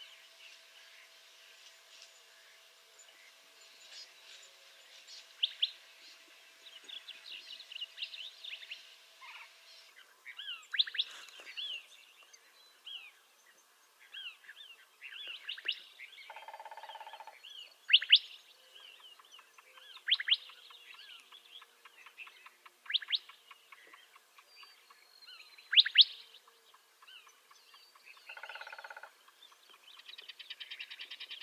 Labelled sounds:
Curve-billed Thrasher (Toxostoma curvirostre)
- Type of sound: call